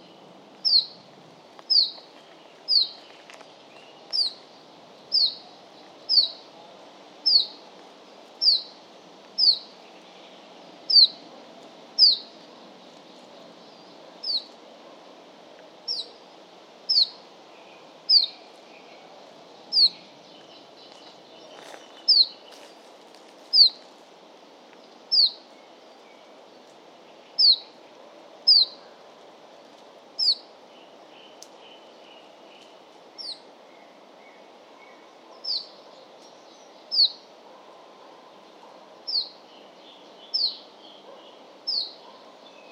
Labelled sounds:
Iberian Chiffchaff (Phylloscopus ibericus)
- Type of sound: call